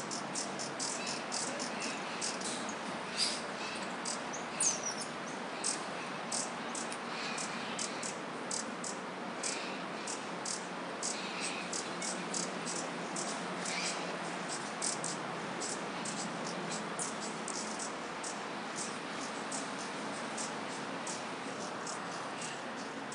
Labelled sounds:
Glittering-throated Emerald (Chionomesa fimbriata)
- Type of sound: song